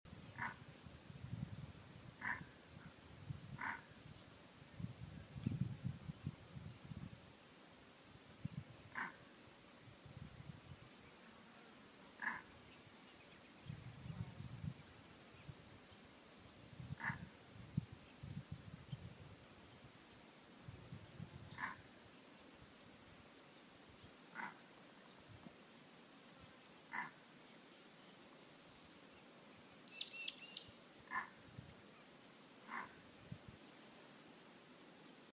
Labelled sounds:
Straw-necked Ibis (Threskiornis spinicollis)
- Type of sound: flight call
- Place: Willare, Western Australia, Australia
- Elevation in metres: 90
- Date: 2014-06-18 10:45